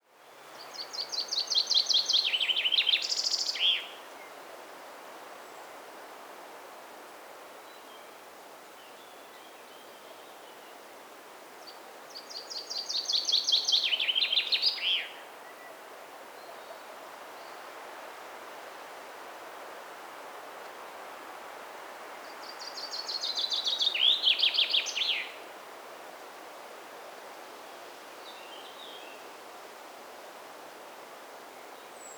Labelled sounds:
Common Chaffinch (Fringilla coelebs)
- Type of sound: song
- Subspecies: coelebs
- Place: Salazac, Gard, Languedoc-Roussillon Midi-Pyrénées, France
- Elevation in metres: 260
- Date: 2016-06-09 21:20